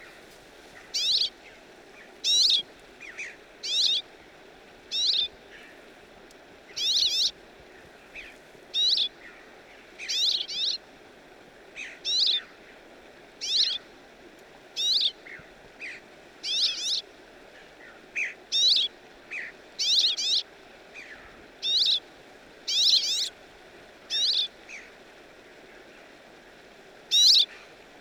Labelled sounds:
Rock Sparrow (Petronia petronia)
- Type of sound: call
- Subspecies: barbara
- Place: Oukaïmeden, Marrakech-Tensift-Al Haouz, Morocco
- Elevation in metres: 2600
- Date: 2014-03-03 07:39